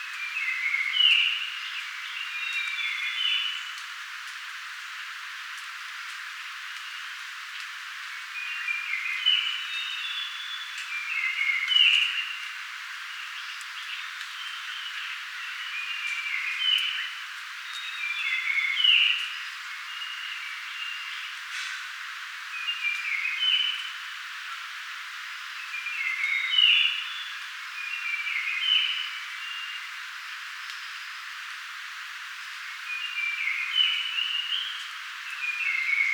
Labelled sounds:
Dapple-throat (Arcanator orostruthus)
- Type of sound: song